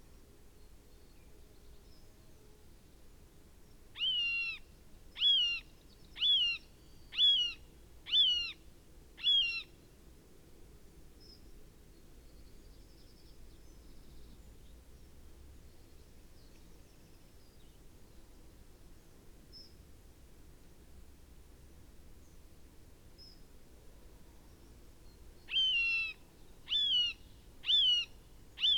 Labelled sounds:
Common Buzzard (Buteo buteo)
- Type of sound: call